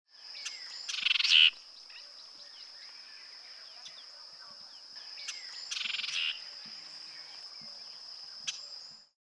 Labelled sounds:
White-winged Black Tit (Melaniparus leucomelas)
- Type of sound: call
- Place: Chiengi-Kaputa road, Luapula province, Zambia
- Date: 2016-09-20 06:30